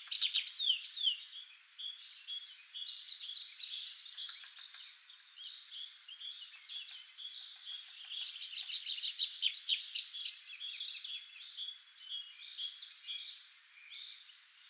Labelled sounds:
Tree Pipit (Anthus trivialis)
- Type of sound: song